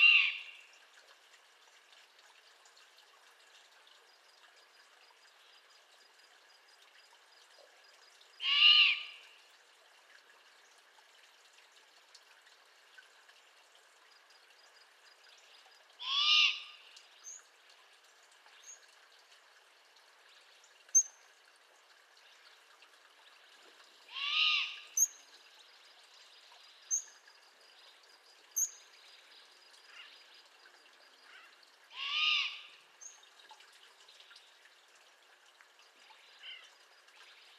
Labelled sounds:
Great Horned Owl (Bubo virginianus)
- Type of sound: begging call